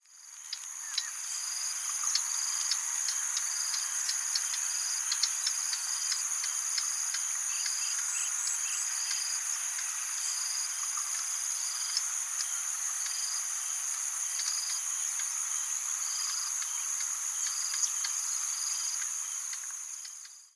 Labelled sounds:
Pallas's Grasshopper Warbler (Helopsaltes certhiola)
- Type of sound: call
- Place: Chui Chak Paddyfields, Perak, Malaysia
- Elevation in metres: 20
- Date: 2024-01-28 07:30